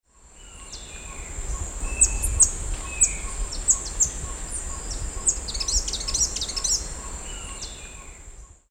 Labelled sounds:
Scarlet-browed Tanager (Heterospingus xanthopygius)
- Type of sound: call, song
- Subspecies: berliozi
- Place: Esmeraldas: Charco Vicente, Río San Miguel, Cotacachi-Cayapas Ecological Reserve, Ecuador
- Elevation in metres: 400
- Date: 2001-03-21